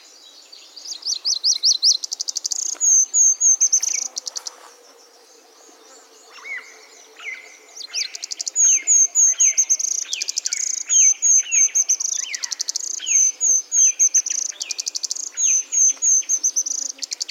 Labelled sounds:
Stripe-throated Jery (Neomixis striatigula)
- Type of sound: song